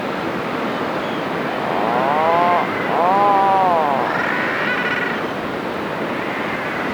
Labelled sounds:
Atlantic Puffin (Fratercula arctica)
- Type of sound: song
- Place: Westfjords Region, Iceland
- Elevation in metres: 140
- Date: 2018-07-21 08:00